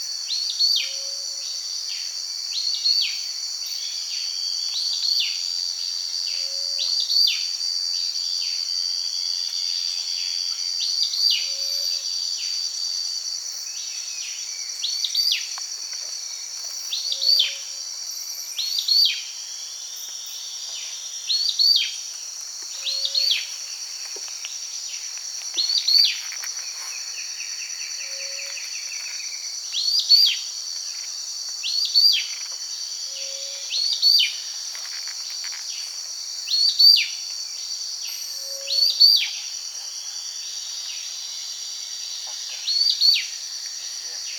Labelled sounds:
Dot-backed Antbird (Hylophylax punctulatus)
- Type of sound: call